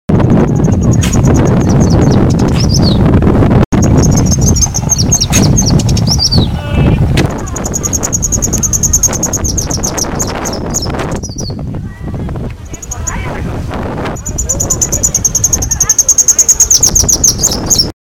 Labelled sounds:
Broad-tailed Grassbird (Schoenicola platyurus)
- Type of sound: call, call ending with two tone juv
- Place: Pune, India
- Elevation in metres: 1300
- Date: 2015-08-11 13:00